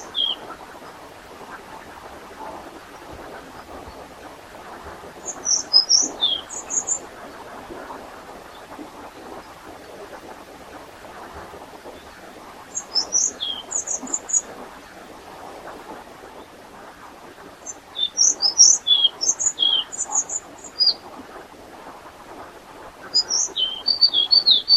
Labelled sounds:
Semicollared Flycatcher (Ficedula semitorquata)